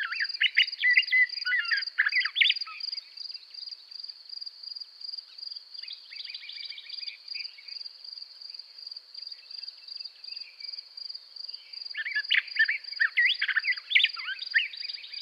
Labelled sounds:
Curve-billed Thrasher (Toxostoma curvirostre)
- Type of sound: song